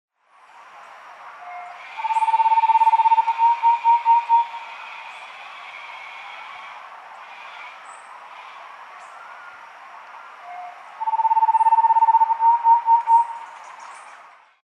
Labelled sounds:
Rufous-and-white Wren (Thryophilus rufalbus)
- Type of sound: song
- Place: Cerro de Paja, Carabobo, Venezuela
- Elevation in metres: 1200
- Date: 2002-08-09 09:30
- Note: ID certainty 100%. (Archiv. tape 160 side A track 13 seq. A)